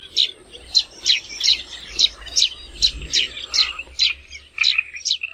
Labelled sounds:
Dead Sea Sparrow (Passer moabiticus)
- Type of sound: call
- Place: Birecik, Şanlıurfa, Turkey
- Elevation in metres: 340
- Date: 2007-05-30 07:00